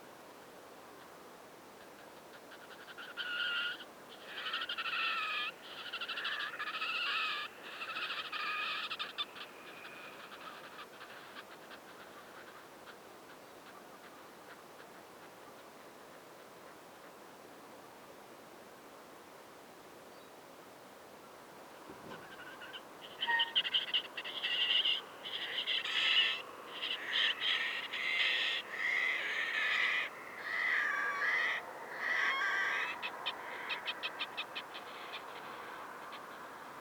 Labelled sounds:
Red-necked Grebe (Podiceps grisegena)
- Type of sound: song